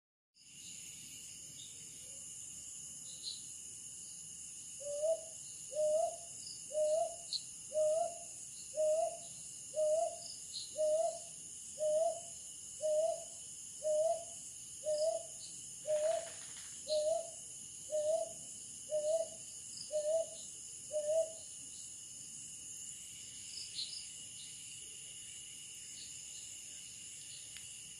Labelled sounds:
Brown Hawk-Owl (Ninox scutulata)
- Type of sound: call
- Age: adult
- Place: Dodangoda, Kalutara, Western Province, Sri Lanka
- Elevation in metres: 20
- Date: 2020-04-11 23:00